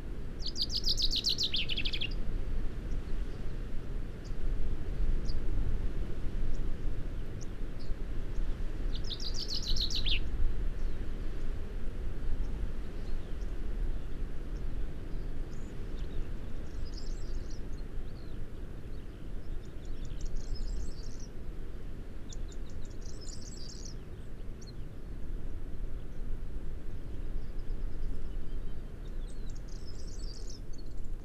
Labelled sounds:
Common Chaffinch (Fringilla coelebs)